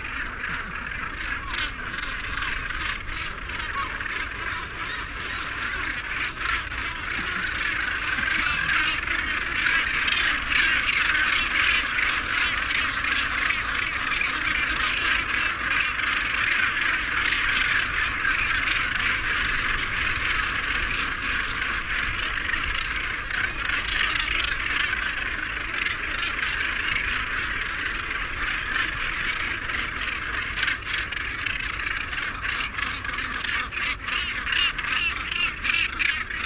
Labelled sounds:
Northern Gannet (Morus bassanus)